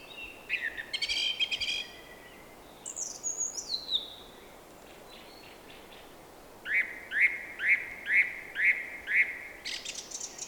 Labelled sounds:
Song Thrush (Turdus philomelos)
- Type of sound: song